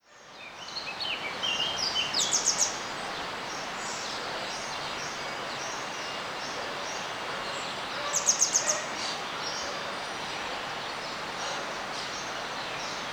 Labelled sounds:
Grey Wagtail (Motacilla cinerea)
- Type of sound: song
- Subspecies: patriciae
- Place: Povoaçao, Sao Miguel, Azores, Portugal
- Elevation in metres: 240
- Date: 2015-07-04 10:30
- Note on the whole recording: A male singing from a bush top. Same bird as XC256835